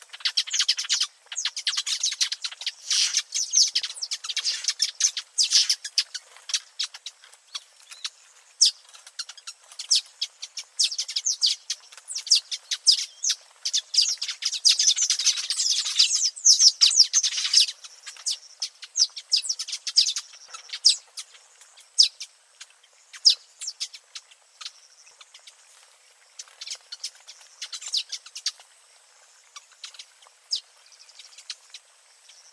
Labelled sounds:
Black-headed Weaver (Ploceus melanocephalus)